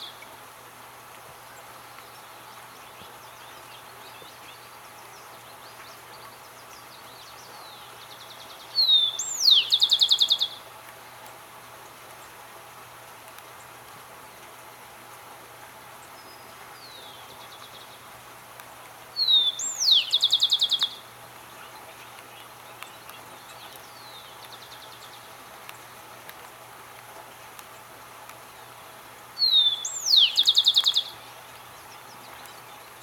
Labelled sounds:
Rufous-collared Sparrow (Zonotrichia capensis)
- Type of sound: song